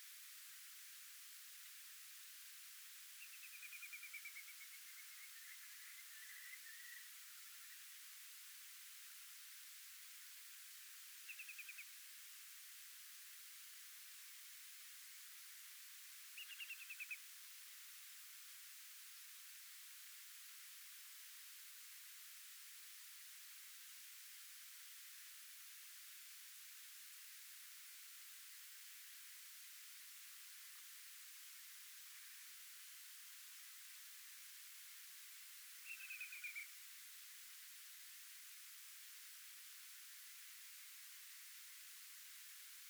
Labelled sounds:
Eurasian Whimbrel (Numenius phaeopus)
- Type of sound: nocturnal flight call
- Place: Kerlouan, France
- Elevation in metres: 10
- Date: 2023-04-27 00:30